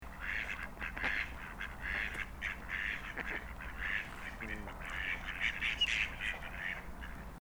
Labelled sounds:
Mallard (Anas platyrhynchos)
- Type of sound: call
- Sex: male
- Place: Great Britain, Rutland, England, United Kingdom
- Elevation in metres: 110
- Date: 2021-11-02 15:00
- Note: Calls mainly from a small group of males accompanying a few females on canal